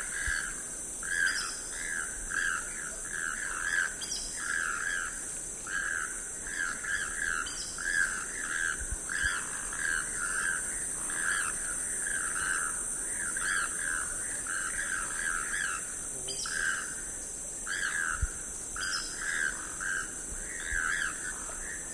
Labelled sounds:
Choco Toucan (Ramphastos brevis)
- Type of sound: call